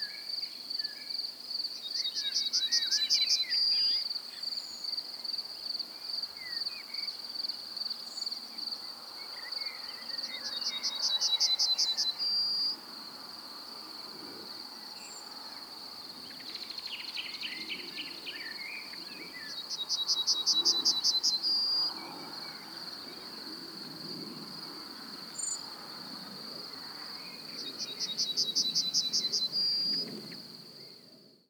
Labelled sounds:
Yellowhammer (Emberiza citrinella)
- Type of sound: song